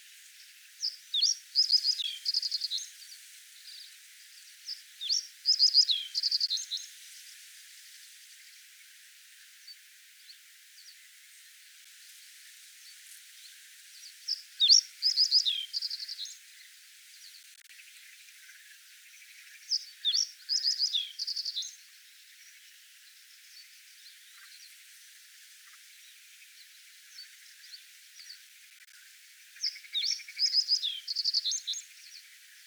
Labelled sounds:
Common Reed Bunting (Emberiza schoeniclus)
- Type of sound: song
- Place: Westbroek, De Bilt, Utrecht, Netherlands
- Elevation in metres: 0
- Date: 2016-05-27 12:00